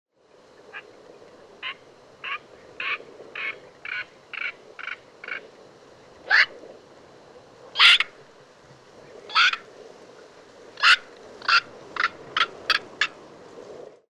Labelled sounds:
Northern Black Korhaan (Afrotis afraoides)
- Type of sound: call
- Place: Etosha National Park, Namibia
- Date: 2016-11-14 8:30